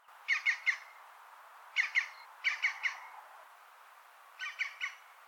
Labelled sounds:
European Green Woodpecker (Picus viridis)
- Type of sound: call, flight call
- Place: Irdning, Liezen, Steiermark, Austria
- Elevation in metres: 700
- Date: 2022-04-19 17:00